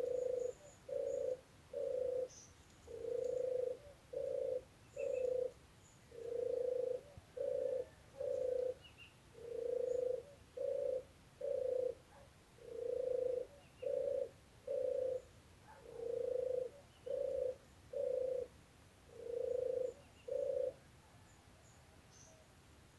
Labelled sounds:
European Turtle Dove (Streptopelia turtur)
- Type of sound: song